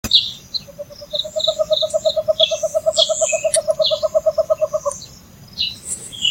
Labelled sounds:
Forest Owlet (Athene blewitti)
- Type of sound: song
- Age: adult
- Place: Dadra and Nagar Haveli Wildlife Sanctuary, India
- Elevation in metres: 60
- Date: 2022-10-30 08:30